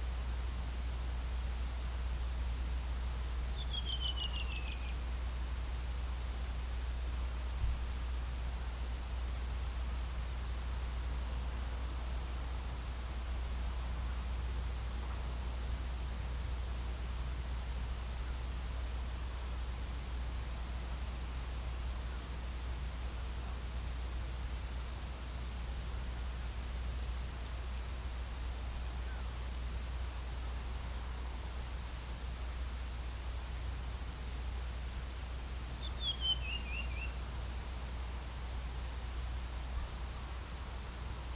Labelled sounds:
Redwing (Turdus iliacus)